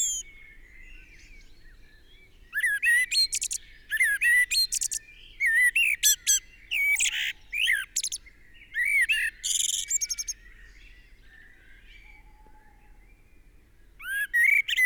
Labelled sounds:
Common Blackbird (Turdus merula)
- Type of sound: song